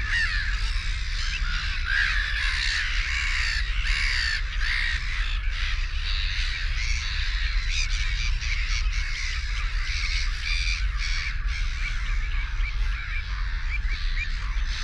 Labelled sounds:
Black-headed Gull (Chroicocephalus ridibundus)